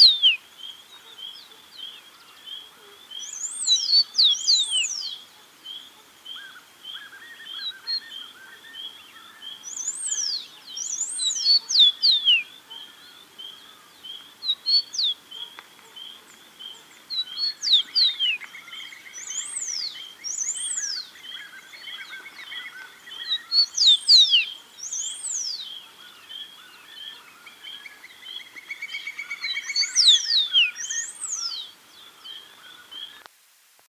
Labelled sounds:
Blue Finch (Porphyrospiza caerulescens)
- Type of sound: song